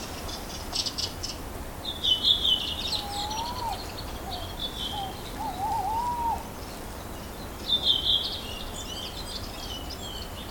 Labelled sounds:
Tawny Owl (Strix aluco)
- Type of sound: song
- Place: Jyväskylä sub-region (near Jyväskylä), Jyväskylä, Central Finland, Finland
- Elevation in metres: 60
- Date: 2021-04-13 21:15